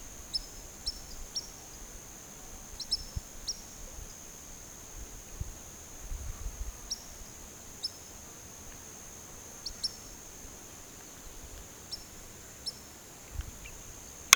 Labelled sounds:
Solitary Sandpiper (Tringa solitaria)